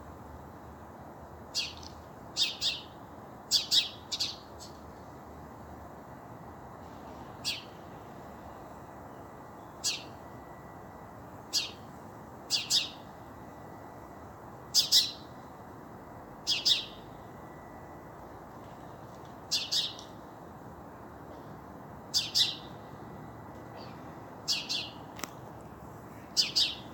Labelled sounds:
House Sparrow (Passer domesticus)
- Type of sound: dawn song